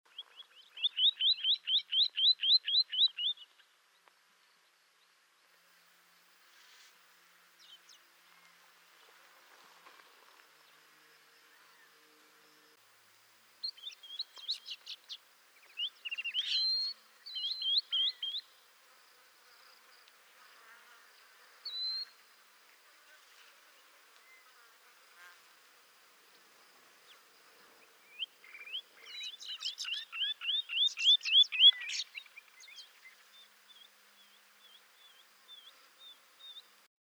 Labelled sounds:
Spotted Sandpiper (Actitis macularius)
- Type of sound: call
- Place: San Simon Cienega, Cochise County, Arizona, United States
- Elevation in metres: 1100
- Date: 2015-05-05 09:38
- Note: migrant calling on the shore, another in the background already calling